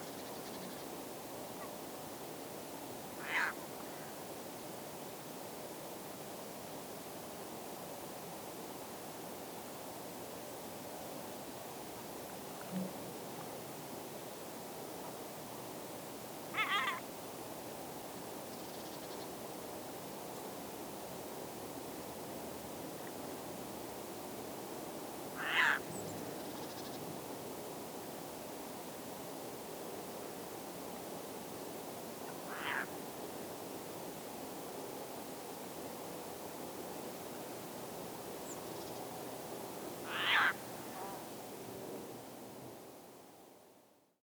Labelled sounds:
Caspian Tern (Hydroprogne caspia)
- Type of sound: call